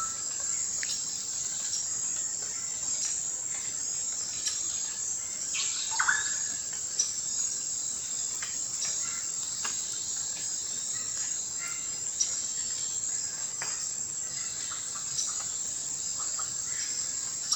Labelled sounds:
Song Wren (Cyphorhinus phaeocephalus)
- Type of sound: song